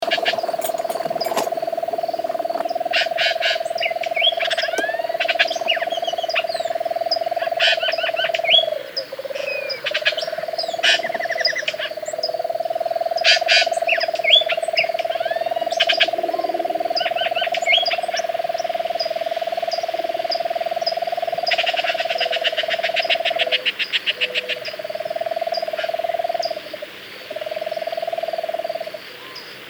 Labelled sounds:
Lesser Nighthawk (Chordeiles acutipennis)
- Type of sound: call
- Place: Sand Creek Road, Colusa County, California, United States
- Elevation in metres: 140
- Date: 2016-04-20 06:03
- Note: nearly continuous pre-dawn trilling from dense shrubs with loud BUOR song in the foreground